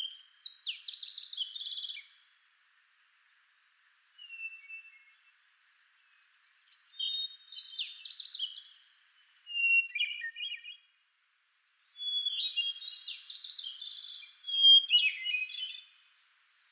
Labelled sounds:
Hermit Thrush (Catharus guttatus)
- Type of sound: song